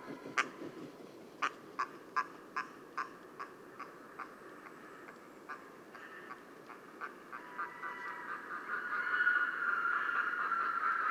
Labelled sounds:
Red-throated Loon (Gavia stellata)